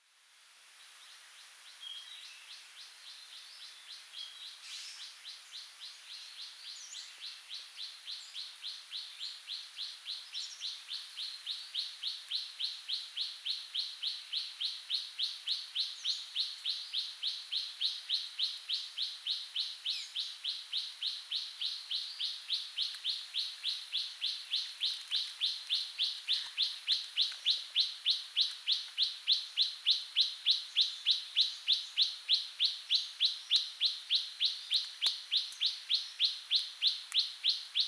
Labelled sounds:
Little Spiderhunter (Arachnothera longirostra)
- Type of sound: song
- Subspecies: sordida
- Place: Green Climbers Home, Thakhek, Khammouane, Laos
- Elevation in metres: 250
- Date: 2022-02-26 06:45
- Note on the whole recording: Complete series, starting quietly then increasing in volume